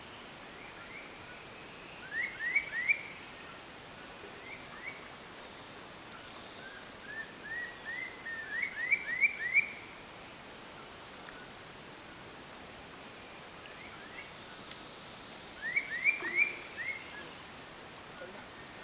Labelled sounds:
Citron-bellied Attila (Attila citriniventris)
- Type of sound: song
- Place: Shiripuno Lodge & Shiripuno Research Center, Ecuador
- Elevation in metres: 210
- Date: 2014-04-09 07:30